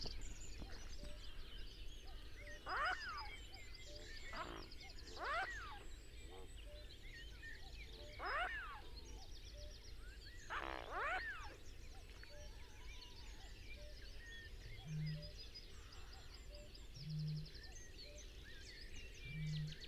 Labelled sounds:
Mute Swan (Cygnus olor)
- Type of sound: call
- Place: Mendip District, (near Westhay), Somerset, England, United Kingdom
- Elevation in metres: 0
- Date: 2010-04-29 05:11